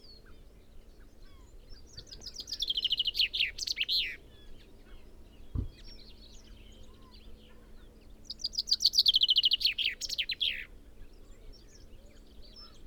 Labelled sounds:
Common Chaffinch (Fringilla coelebs)
- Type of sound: song
- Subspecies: coelebs
- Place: Ryedale District, (near Weaverthorpe), North Yorkshire, England, United Kingdom
- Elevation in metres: 100
- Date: 2021-03-15 07:06